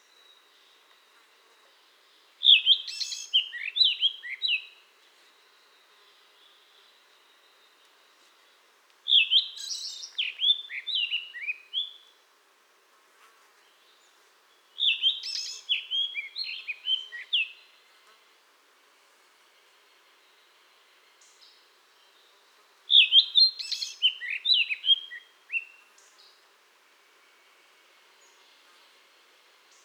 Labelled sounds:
Green-backed Flycatcher (Ficedula elisae)
- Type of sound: song